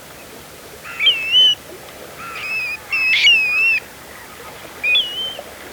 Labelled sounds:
Grey Plover (Pluvialis squatarola)
- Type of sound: flight call
- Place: Landkreis Vorpommern-Greifswald (near Neuenkirchen), Mecklenburg-Vorpommern, Germany
- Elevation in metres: 0
- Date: 2020-12-13 14:30
- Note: flying near water's edge in about 30m distance; some water noise; Tascam DR-100MkIII + 40cm Parabola; Wav: 48kHz, 16 bit, 8s; MP3: 48kHz, 320kBps, 6s, no filters